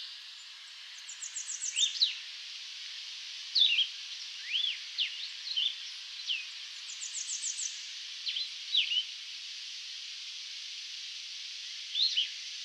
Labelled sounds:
Blue-headed Vireo (Vireo solitarius)
- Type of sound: song